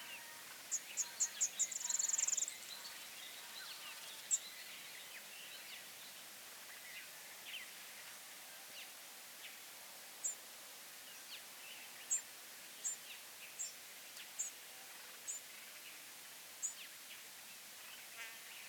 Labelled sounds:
Fire-fronted Bishop (Euplectes diadematus)
- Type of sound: song